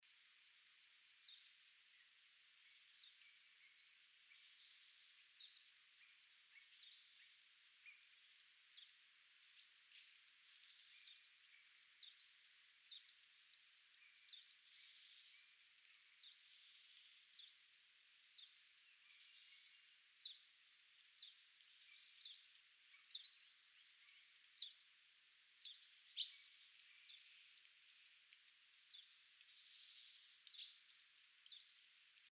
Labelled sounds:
Hume's Leaf Warbler (Phylloscopus humei)
- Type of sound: call, trekroep
- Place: Vinkel, Maasdonk, Noord-Brabant, Netherlands
- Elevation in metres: 10
- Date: 2017-01-15 10:00